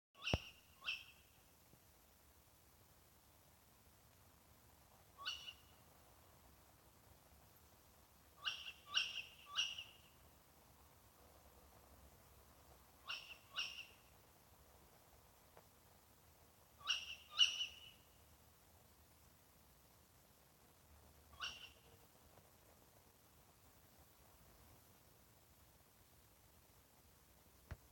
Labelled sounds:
Tawny Owl (Strix aluco)
- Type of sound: call
- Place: Hunzenschwil, Lenzburg, Aargau, Switzerland
- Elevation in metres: 400
- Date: 2021-08-19 00:15